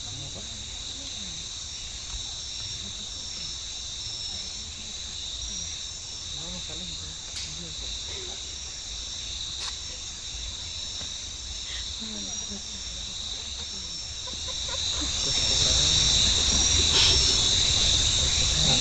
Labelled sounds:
Spectacled Owl (Pulsatrix perspicillata)
- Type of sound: song